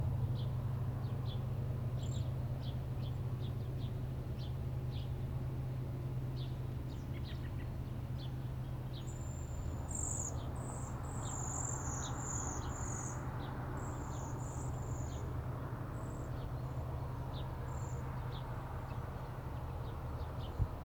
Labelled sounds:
Cedar Waxwing (Bombycilla cedrorum)
- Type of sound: call
- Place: Cut Bank, Glacier County, Montana, United States
- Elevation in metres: 1100
- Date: 2016-08-16 07:27